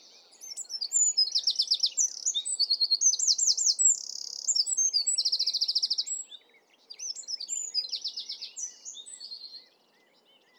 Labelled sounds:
Eurasian Wren (Troglodytes troglodytes)
- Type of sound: song